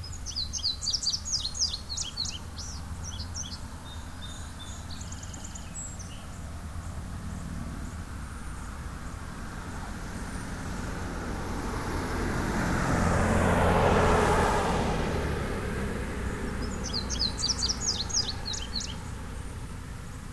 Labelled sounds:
Indigo Bunting (Passerina cyanea)
- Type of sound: song